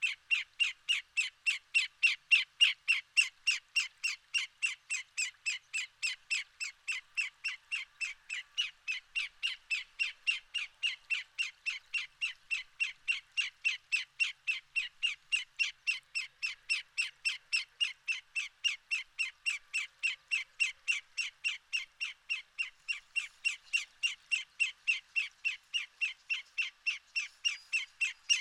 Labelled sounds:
Greater Yellowlegs (Tringa melanoleuca)
- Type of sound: alarm call